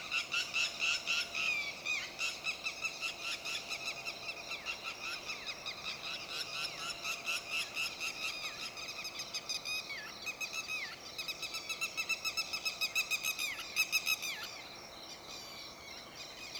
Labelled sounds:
Red-wattled Lapwing (Vanellus indicus)
- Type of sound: alarm call